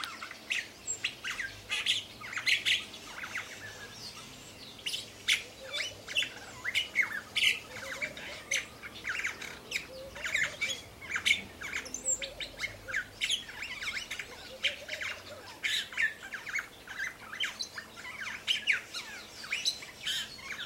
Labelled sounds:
Cape Starling (Lamprotornis nitens)
- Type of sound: song
- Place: Somerset East, Western District, Eastern Cape, South Africa
- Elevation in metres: 440
- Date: 2015-02-16 02:30